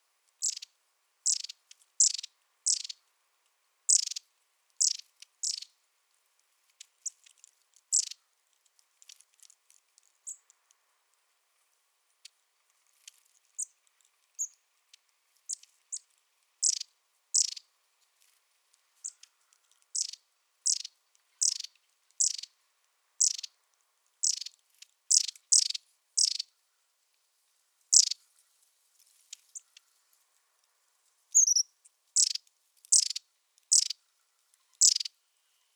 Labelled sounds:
Long-tailed Tit (Aegithalos caudatus)
- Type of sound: alarm call, call, flight call, song
- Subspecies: caudatus
- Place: Włodawa, włodawski, lubelskie, Poland
- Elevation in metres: 170
- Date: 2019-03-19 09:00